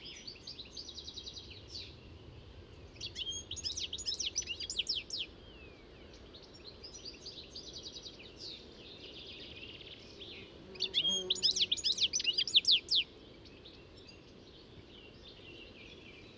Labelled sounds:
European Goldfinch (Carduelis carduelis)
- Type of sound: song